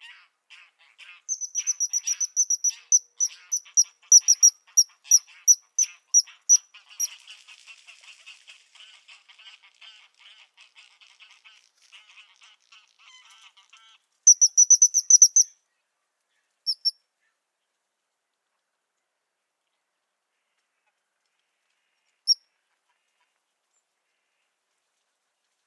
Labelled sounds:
Common Kingfisher (Alcedo atthis)
- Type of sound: call